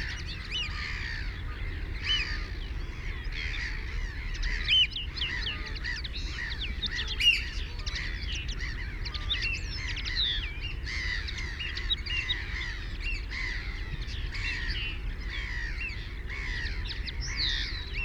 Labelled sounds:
Common Linnet (Linaria cannabina)